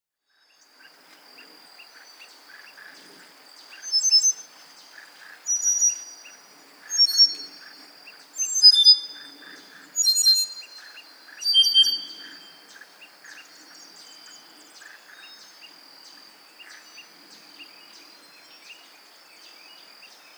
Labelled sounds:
Andean Solitaire (Myadestes ralloides)
- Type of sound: song
- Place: Sacramento, on road La Paz - Coroico (La Paz), Bolivia
- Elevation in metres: 2200
- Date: 2016-09-16 18:00
- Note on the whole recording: Response to playback from a bird perched on small tree growing from high rock wall above road in subtropical cloudforest. Simultaneously being recorded by Guy Kirwan